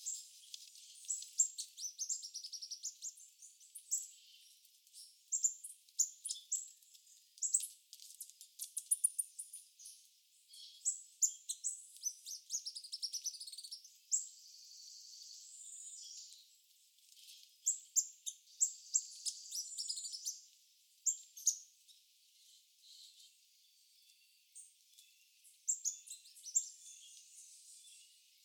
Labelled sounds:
Rufous-rumped Antwren (Euchrepomis callinota)
- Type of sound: call, song
- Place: Mindo (near San Carlos), Cantón San Miguel de Los Bancos, Pichincha, Ecuador
- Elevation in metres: 1500
- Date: 2023-08-21 09:00
- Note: 2 ind. (pair?) in mixed-species flock; two vocalizations: a frequent, single loud, short, high-frequency call note (7-8kHz), followed by a chattering song